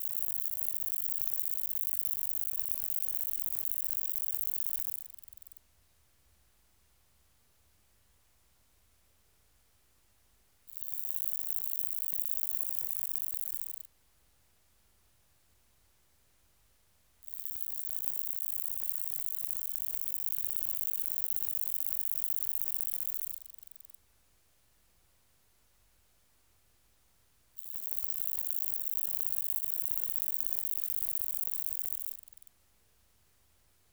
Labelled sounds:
Long-winged Conehead (Conocephalus fuscus)
- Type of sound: calling song